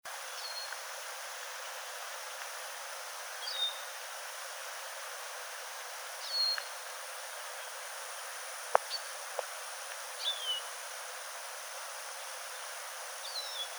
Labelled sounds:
Black-headed Siskin (Spinus notatus)
- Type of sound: call, song
- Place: Tamaulipas, Rancho del Cielo, Mexico
- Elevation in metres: 1100
- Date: 1989-08-12
- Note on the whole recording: Natural song from single bird, note extensive mimicry (including what sounds like Carduelis pinus!). Calls at end of cut just as bird takes flight